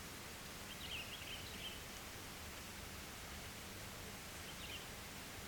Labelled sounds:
Woodlark (Lullula arborea)
- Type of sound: nocturnal flight call
- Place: Arrondissement de Mulhouse (near Hagenthal-le-Haut), Haut-Rhin, Grand Est, France
- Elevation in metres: 380
- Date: 2024-02-29 02:44